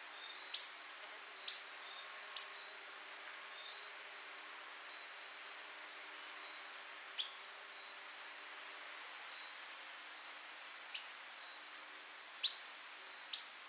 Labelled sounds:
Yellow-olive Flatbill (Tolmomyias sulphurescens)
- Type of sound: song